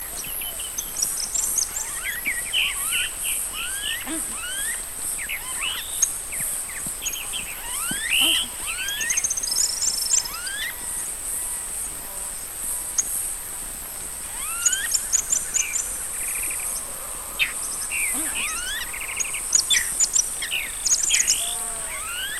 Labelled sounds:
Cattle Tyrant (Machetornis rixosa)
- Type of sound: song
- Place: Rio Sarare/Rio Burguita, Apure 0 -, Venezuela
- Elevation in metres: 100
- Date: 1996-12-30 16:00